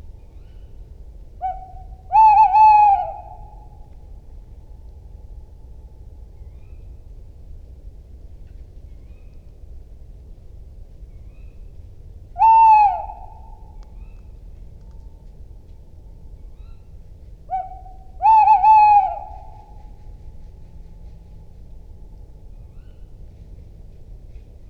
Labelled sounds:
Tawny Owl (Strix aluco)
- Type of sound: song